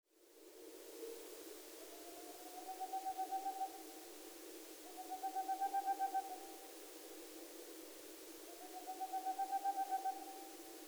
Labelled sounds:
Boreal Owl (Aegolius funereus)
- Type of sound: song
- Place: Skara Municipality, Västra Götalands län, Sweden
- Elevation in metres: 300
- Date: 1973-03-13 00:00